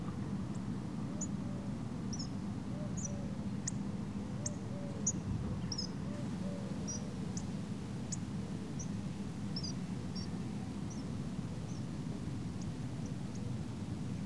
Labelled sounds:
Hawfinch (Coccothraustes coccothraustes)
- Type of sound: flight call
- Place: Marki, powiat wołomiński, mazowieckie, Poland
- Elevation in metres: 80
- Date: 2022-04-03 06:00